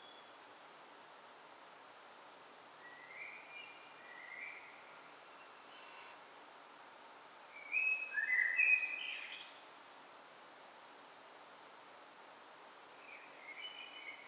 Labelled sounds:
Common Blackbird (Turdus merula)
- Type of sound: song